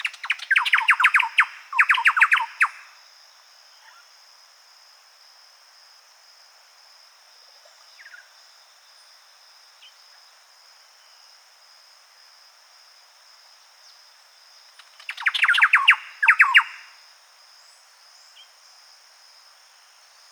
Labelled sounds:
Thrush-like Wren (Campylorhynchus turdinus)
- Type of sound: song
- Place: Napo: V.Sumaco: 1 km S "Wild Sumaco Lodge", Ecuador
- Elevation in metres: 1500
- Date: 2017-10-16 13:30